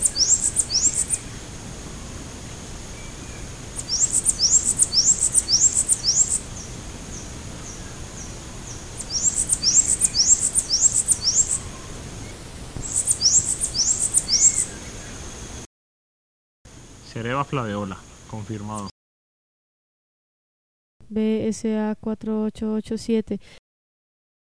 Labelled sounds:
Bananaquit (Coereba flaveola)